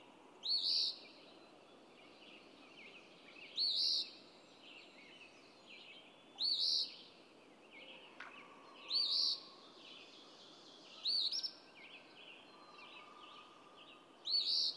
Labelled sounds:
Eastern Phoebe (Sayornis phoebe)
- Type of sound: song